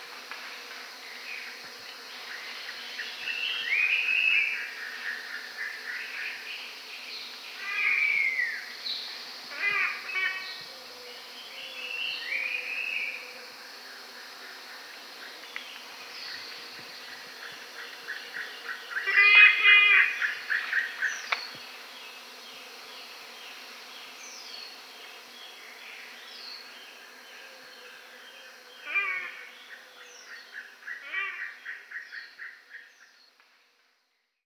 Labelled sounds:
Yellow-casqued Hornbill (Ceratogymna elata)